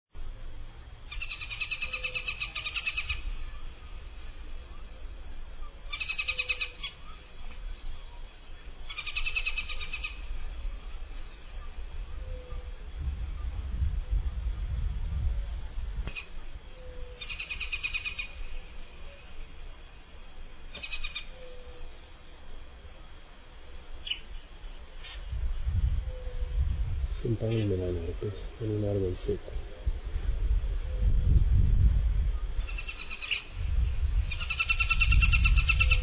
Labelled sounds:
Yellow-tufted Woodpecker (Melanerpes cruentatus)
- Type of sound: call
- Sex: female, male
- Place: Yacuma, Beni Department, Bolivia
- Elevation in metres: 190
- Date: 1998-10-04 09:30
- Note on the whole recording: Calls of two woodpeckers on a dead tree, in a clearing